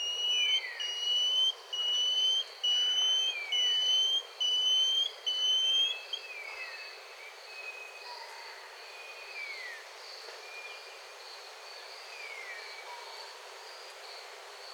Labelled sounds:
Banded Antbird (Dichrozona cincta)
- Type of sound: song